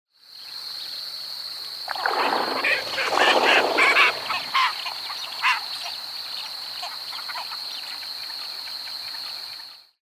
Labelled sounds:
Blue-winged Teal (Spatula discors)
- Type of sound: flight call
- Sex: female, male
- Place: south Shiloh Marsh area, Merritt Island NWR, Florida, United States
- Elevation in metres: 0
- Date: 2014-02-26 07:57
- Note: dozen in flight from marsh I presume female quacks and fainter male clucks